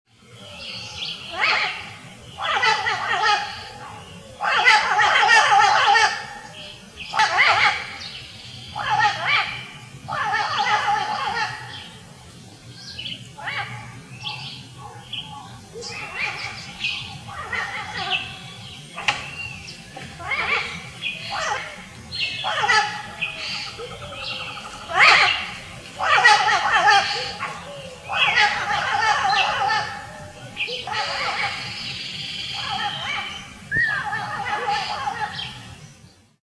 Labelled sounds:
Yellow-naped Amazon (Amazona auropalliata)
- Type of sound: call
- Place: Santa Rosa National Park, Costa Rica
- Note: single calls described